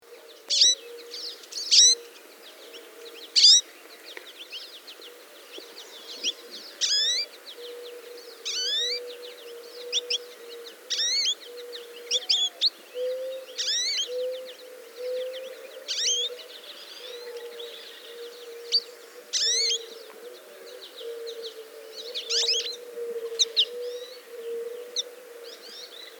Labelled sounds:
American Goldfinch (Spinus tristis)
- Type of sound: call
- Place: Two Buttes SWA, Baca Co., Colorado, United States
- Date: 2009-05-08 06:30